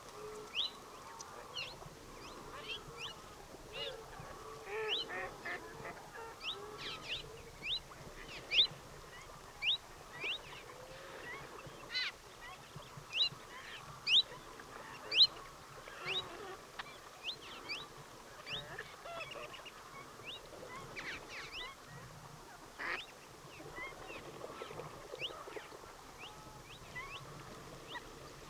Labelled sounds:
Mongolian Finch (Bucanetes mongolicus)
- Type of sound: flight call
- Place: Durgun, Khovd, Mongolia
- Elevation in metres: 1200
- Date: 2022-09-03 09:00